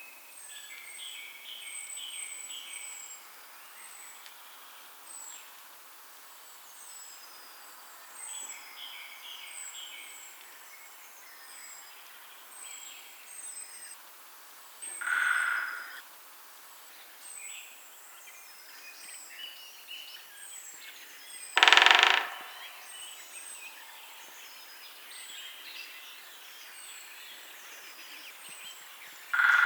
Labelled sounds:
Great Spotted Woodpecker (Dendrocopos major)